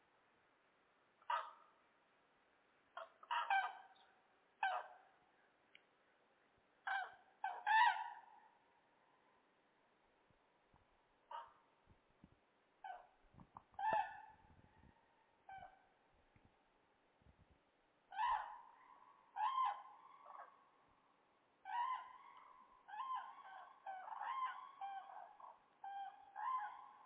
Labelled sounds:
Common Crane (Grus grus)
- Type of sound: flight call
- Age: adult, juvenile
- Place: Kamionka, Powiat stargardzki, Zachodniopomorskie, Poland
- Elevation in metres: 120
- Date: 2021-03-01 19:30